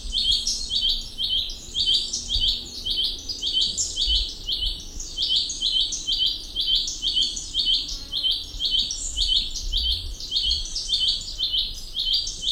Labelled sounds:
Giant White-eye (Megazosterops palauensis)
- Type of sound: song